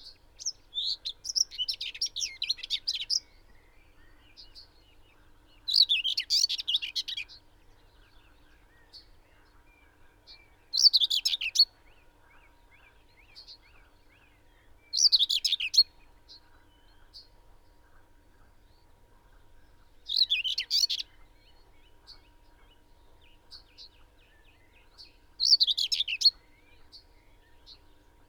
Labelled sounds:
Common Whitethroat (Curruca communis)
- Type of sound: song